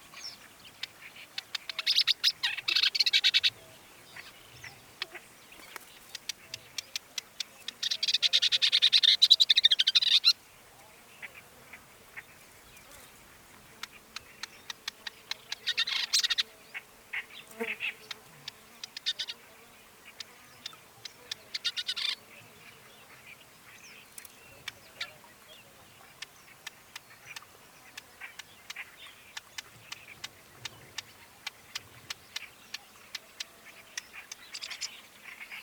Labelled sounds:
Sykes's Warbler (Iduna rama)